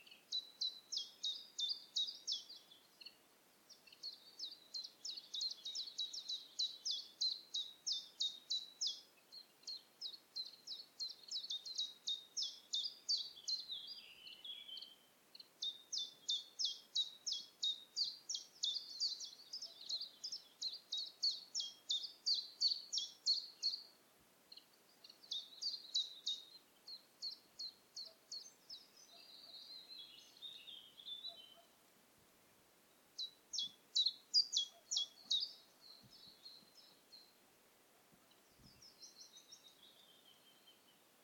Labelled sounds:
Common Chiffchaff (Phylloscopus collybita)
- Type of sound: song